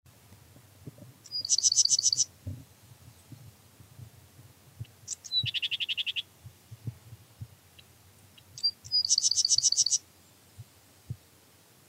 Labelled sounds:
Grass Wren (Cistothorus platensis)
- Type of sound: song
- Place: Patrocínio, Minas Gerais State, Brazil
- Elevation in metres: 950
- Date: 2022-03-26 08:00